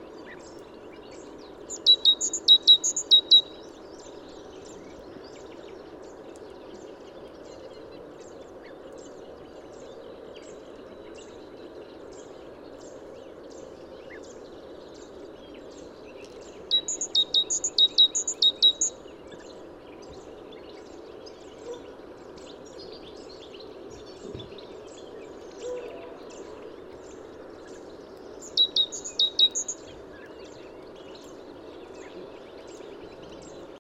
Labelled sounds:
Great Tit (Parus major)
- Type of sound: song